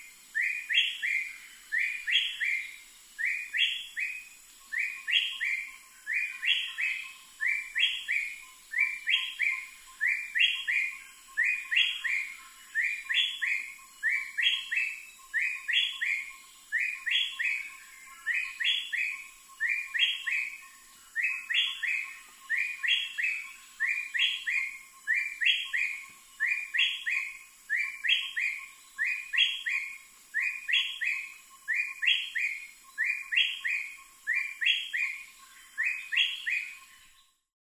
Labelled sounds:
Barred Long-tailed Cuckoo (Cercococcyx montanus)